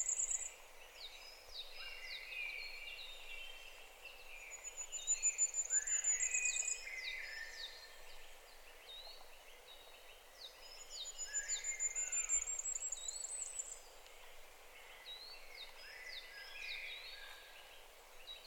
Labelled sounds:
Common Firecrest (Regulus ignicapilla)
- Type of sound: song